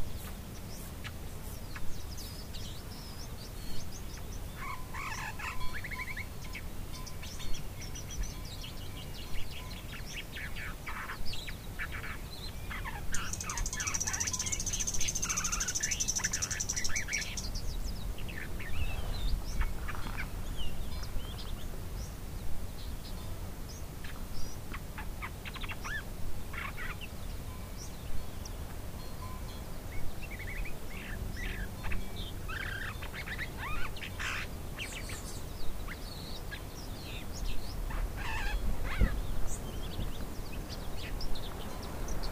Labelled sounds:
White-banded Mockingbird (Mimus triurus)
- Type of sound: song